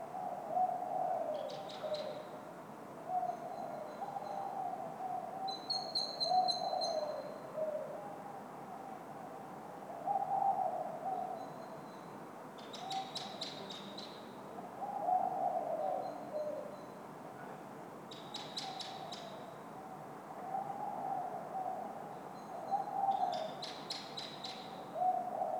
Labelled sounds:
Chinese Blackbird (Turdus mandarinus)